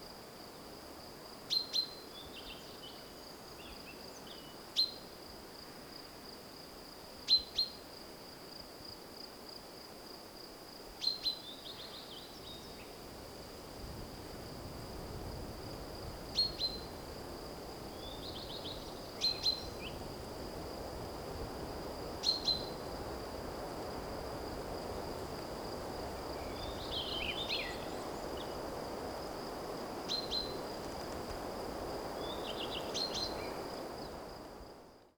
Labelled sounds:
Common Chaffinch (Fringilla coelebs)
- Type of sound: call